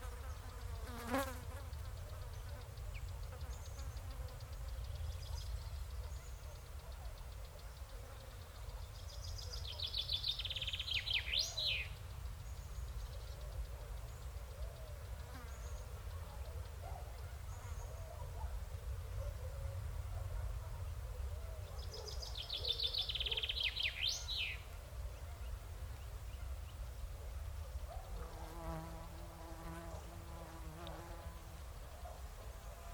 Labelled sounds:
Common Chaffinch (Fringilla coelebs)
- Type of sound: song